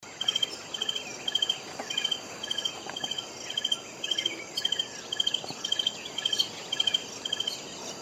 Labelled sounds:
Stierling's Wren-Warbler (Calamonastes stierlingi)
- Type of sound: call
- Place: Choma, Southern, Zambia
- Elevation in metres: 1400
- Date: 2016-12-14 09:00
- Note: Bird seen calling from Miombo Woodland in summer